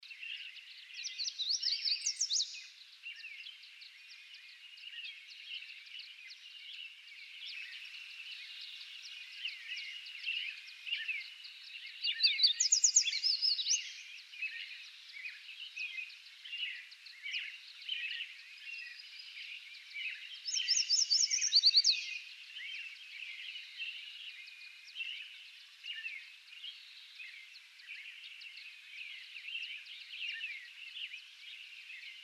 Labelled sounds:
American Yellow Warbler (Setophaga aestiva)
- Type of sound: dawn song
- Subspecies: morcomi
- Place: Lower Penstemon CG, South Hills, Idaho, United States
- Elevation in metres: 2000
- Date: 2018-06-13 04:13